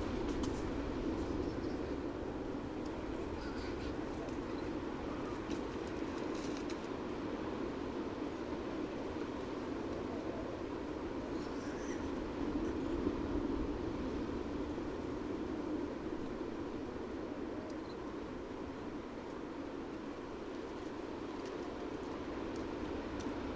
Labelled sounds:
Short-tailed Shearwater (Ardenna tenuirostris)
- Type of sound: call